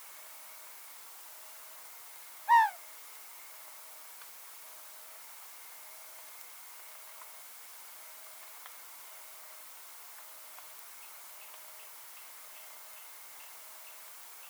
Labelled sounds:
Long-whiskered Owlet (Xenoglaux loweryi)
- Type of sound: song